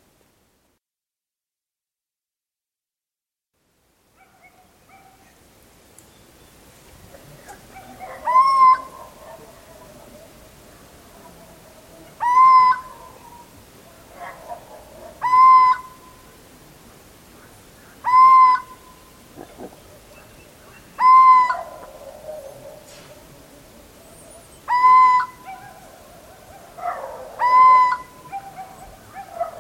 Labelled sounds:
Little Owl (Athene noctua)